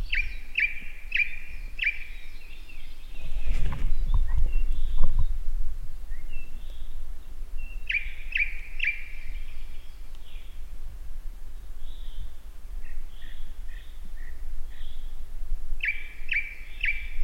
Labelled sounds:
Ring Ouzel (Turdus torquatus)
- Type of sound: song